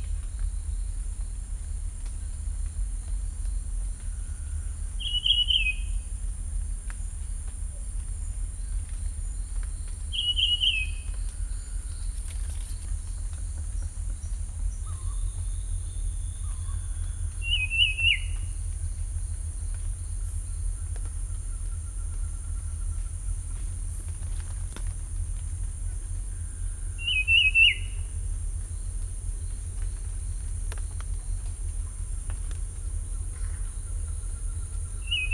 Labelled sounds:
White-breasted Wood Wren (Henicorhina leucosticta)
- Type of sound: song